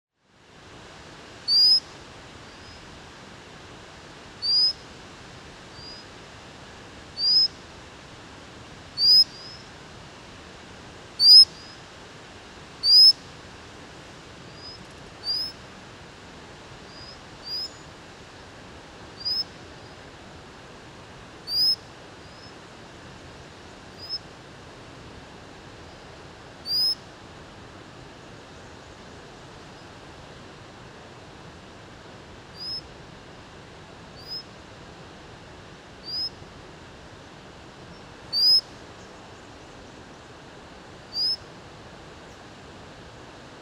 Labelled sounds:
White-capped Redstart (Phoenicurus leucocephalus)
- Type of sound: call
- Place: Lidder Valley, left bank upstream from Lidderwat, Jammu and Kashmir, India
- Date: 2019-06-23 7:47